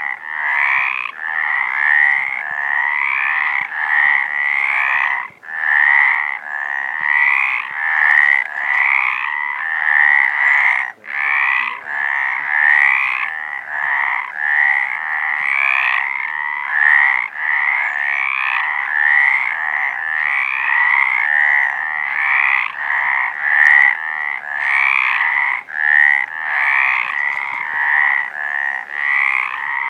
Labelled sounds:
Mediterranean Tree Frog (Hyla meridionalis)